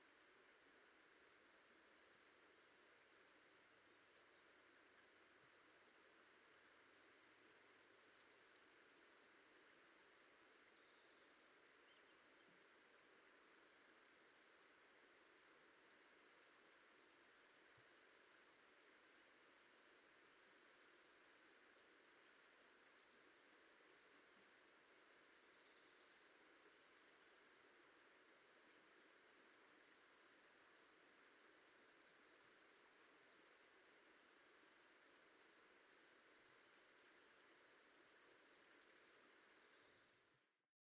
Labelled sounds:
Blackpoll Warbler (Setophaga striata)
- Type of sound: song